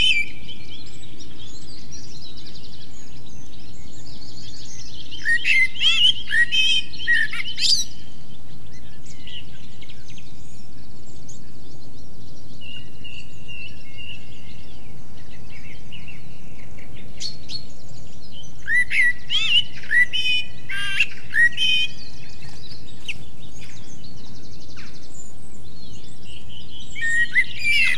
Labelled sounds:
Common Blackbird (Turdus merula)
- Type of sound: song